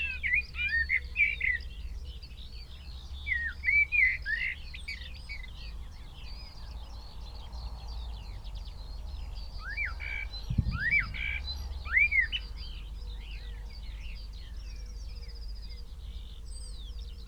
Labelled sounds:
Common Blackbird (Turdus merula)
- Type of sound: song, subsong
- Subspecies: merula
- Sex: male
- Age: adult
- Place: Ryedale District (near Helperthorpe), North Yorkshire, England, United Kingdom
- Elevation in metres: 80
- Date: 2023-04-30 06:31